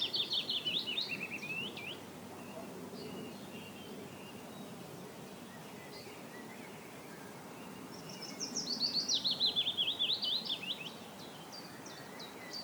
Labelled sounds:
Willow Warbler (Phylloscopus trochilus)
- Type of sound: song